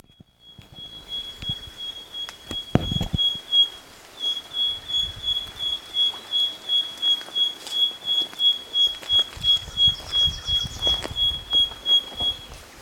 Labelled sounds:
Red-cheeked Wattle-eye (Platysteira blissetti)
- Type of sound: song
- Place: feeder road to Sushen Forest, Ghana
- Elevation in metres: 150
- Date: 2021-11-11 12:00